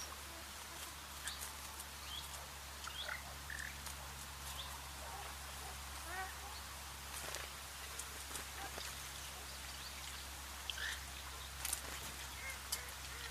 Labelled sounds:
Western Swamphen (Porphyrio porphyrio)
- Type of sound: call